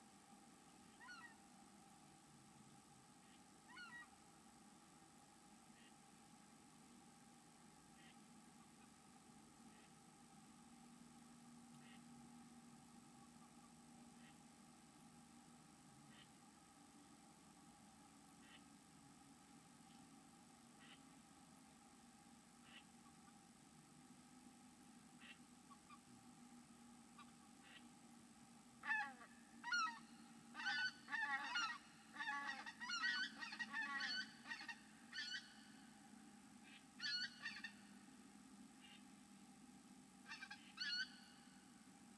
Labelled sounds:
Greater White-fronted Goose (Anser albifrons)
- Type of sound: flight call, nocturnal flight call
- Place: Lelystad, Flevoland, Netherlands
- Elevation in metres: 0
- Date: 2018-10-18 02:00